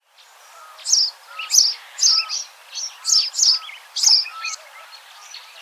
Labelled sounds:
House Sparrow (Passer domesticus)
- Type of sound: call
- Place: City of Matlosana (near Klerksdorp), Southern DC, North West, South Africa
- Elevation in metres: 1300
- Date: 2020-05-10 07:30